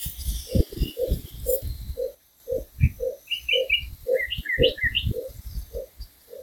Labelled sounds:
Black-backed Bittern (Ixobrychus dubius)
- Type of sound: call, song
- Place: Hospital Swamps, Greater Geelong City, Victoria, Australia
- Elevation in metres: 0
- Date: 2024-01-08 20:00